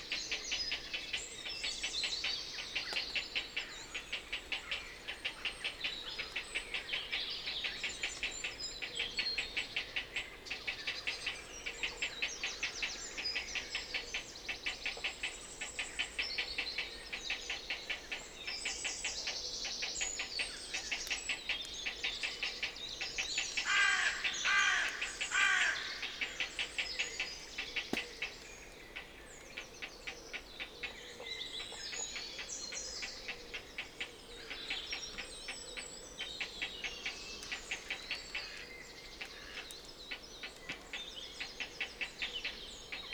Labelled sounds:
Grey Heron (Ardea cinerea)